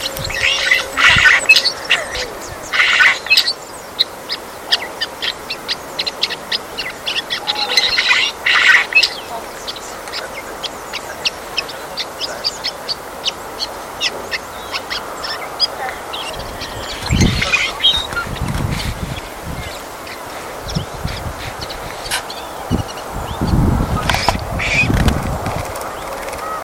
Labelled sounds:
Cape Sugarbird (Promerops cafer)
- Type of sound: call
- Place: Cape Town, Cape Town, Western Cape, South Africa
- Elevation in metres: 130
- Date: 2017-07-28 16:00